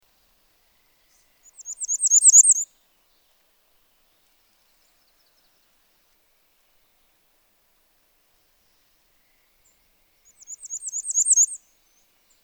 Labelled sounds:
Bay-breasted Warbler (Setophaga castanea)
- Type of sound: song
- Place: Whyte Road, Lake Co., Minnesota, United States
- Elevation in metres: 575
- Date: 2012-06-05 17:30
- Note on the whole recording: natural vocalization from a male bird singing from the top of a tall black spruce tree on the edge of a spruce-tamarack bog